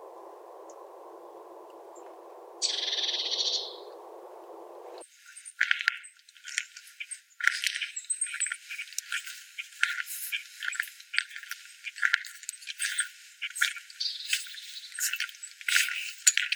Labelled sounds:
Eurasian Blue Tit (Cyanistes caeruleus)
- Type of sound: alarm call